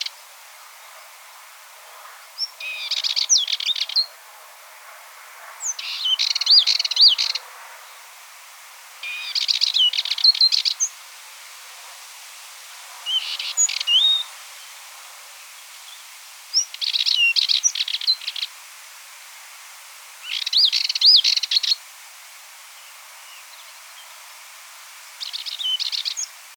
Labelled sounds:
Dartford Warbler (Curruca undata)
- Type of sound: song